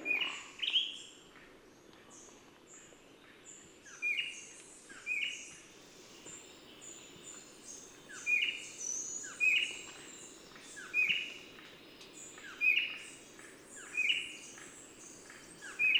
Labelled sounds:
Horned Guan (Oreophasis derbianus)